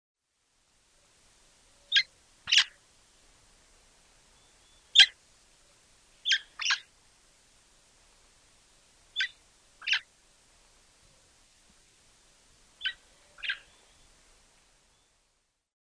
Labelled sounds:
Scaly-headed Parrot (Pionus maximiliani)
- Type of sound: call
- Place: Reserva El Bagual, Formosa, Argentina